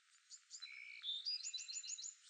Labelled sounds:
Bewick's Wren (Thryomanes bewickii)
- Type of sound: song
- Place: Belton, Bell County, Texas, United States
- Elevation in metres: 200
- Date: 2018-03-17 09:00
- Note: Audio amplified, filtered, and cropped Unseen bird singing consistently from oak scrub